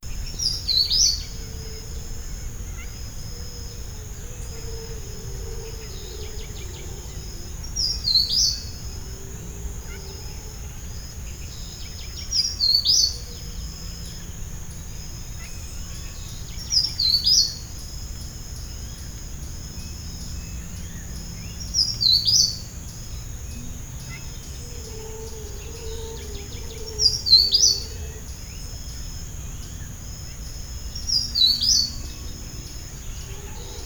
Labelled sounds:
Isthmian Wren (Cantorchilus elutus)
- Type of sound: song
- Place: Finca Bayano (La Jagua Marsh), Panama
- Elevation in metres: 0
- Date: 2018-01-19 06:34
- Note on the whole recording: I uploaded three recordings of the same Plain Wren. In the first (XC409731), the wren sang a simple, 3-element song. After making that recording, I walked away. However, I was drawn back because he started singing a slightly more-complex song, so I recorded that (XC409732). I again walked away, but the wren stepped-up his singing even more, to a 5- or 6-element song, so I recorded that as well (XC409733)